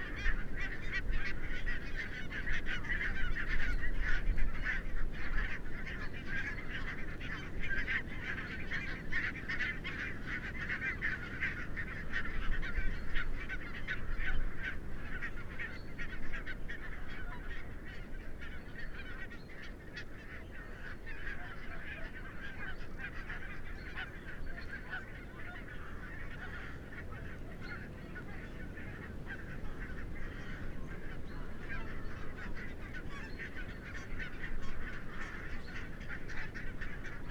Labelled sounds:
Barnacle Goose (Branta leucopsis)